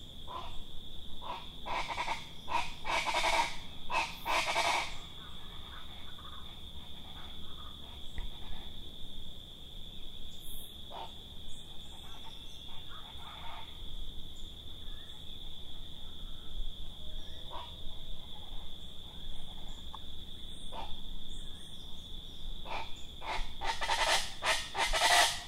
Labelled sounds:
Colombian Chachalaca (Ortalis columbiana)
- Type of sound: song